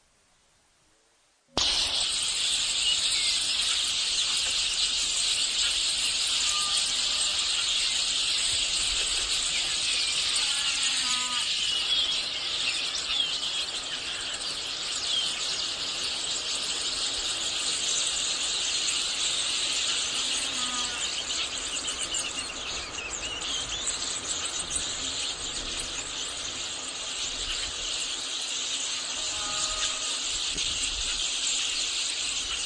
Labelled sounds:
Grassland Yellow Finch (Sicalis luteola)
- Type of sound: call, song
- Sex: female, male
- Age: adult
- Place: Estancia La Candelaria, Lobos, Buenos Aires, Argentina
- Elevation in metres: 30
- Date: 1979-05-29 17:00
- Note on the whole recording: Songs and calls of finches roosting in a hedge of evergreen trees and shrubs surrounded by cattle pastures. I estimate that more than a hundred finches used this site for roosting